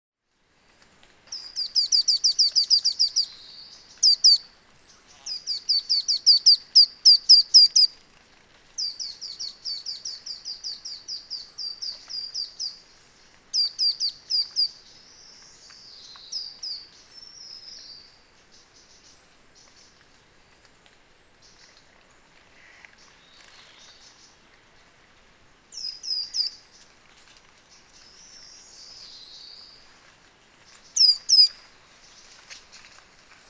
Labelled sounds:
White-browed Fulvetta (Fulvetta vinipectus)
- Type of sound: call
- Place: Sau Kharak, Uttarakhand, India
- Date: 2019-07-10 10:01